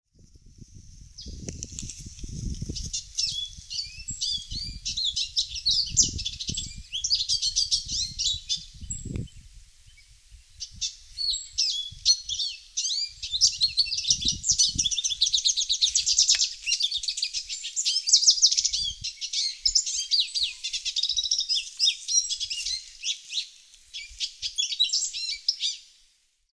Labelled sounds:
Black Siskin (Spinus atratus)
- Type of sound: song
- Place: Isla del Sol, Bolivia
- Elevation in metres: 4000
- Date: 2011-11-03 11:20